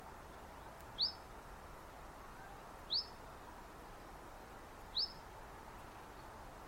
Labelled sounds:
Common Chiffchaff (Phylloscopus collybita)
- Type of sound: call
- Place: Pinhal da Gelfa (near Vila Praia de Âncora), Caminha, Viana do Castelo, Portugal
- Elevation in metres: 10
- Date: 2024-01-21 11:20